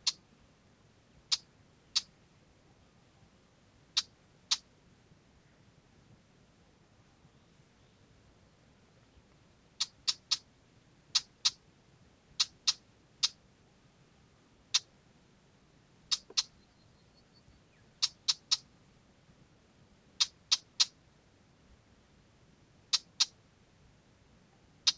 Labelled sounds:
Red-backed Shrike (Lanius collurio)
- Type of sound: alarm call